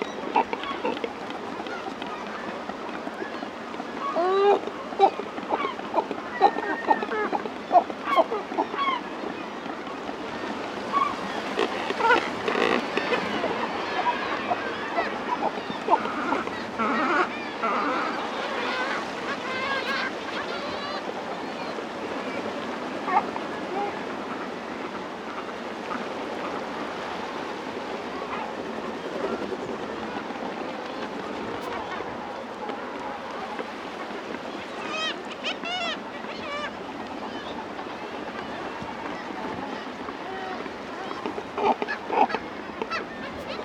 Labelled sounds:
European Shag (Gulosus aristotelis)
- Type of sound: call